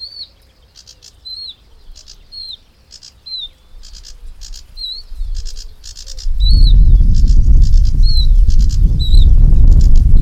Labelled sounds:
Sedge Warbler (Acrocephalus schoenobaenus)
- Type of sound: song